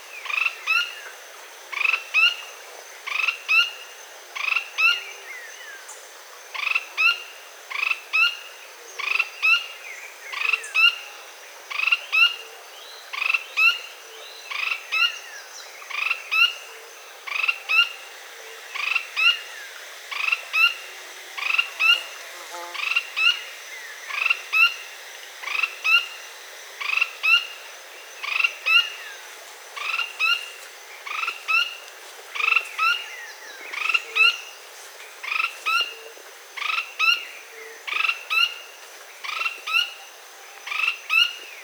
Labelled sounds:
Chestnut-throated Spinetail (Synallaxis cherriei)
- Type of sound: song
- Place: Waqanki Lodge, Peru
- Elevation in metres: 1000
- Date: 2023-11-03 07:30